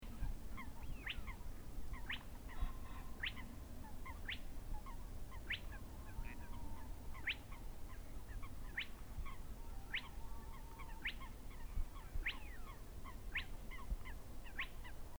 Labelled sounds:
Spotted Crake (Porzana porzana)
- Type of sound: call
- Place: Wheldrake, York, England, United Kingdom
- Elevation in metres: 10
- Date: 2022-04-08 05:00